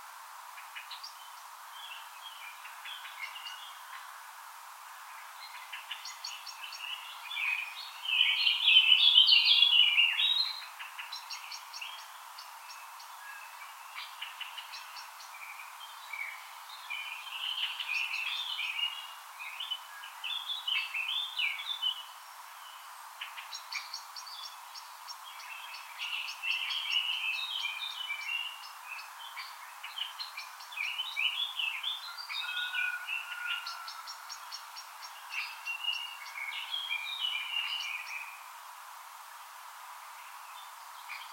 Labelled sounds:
Eurasian Blackcap (Sylvia atricapilla)
- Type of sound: song